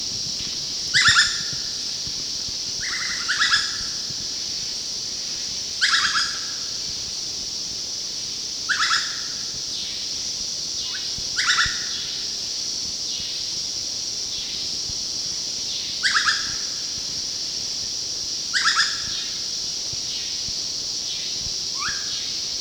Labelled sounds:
Great Slaty Woodpecker (Mulleripicus pulverulentus)
- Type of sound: call
- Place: Pasoh Forest Reserve, Negeri Sembilan, Malaysia
- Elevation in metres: 90
- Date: 1984-08-02 17:45
- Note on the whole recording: 4 birds going through treetops in primary forest patch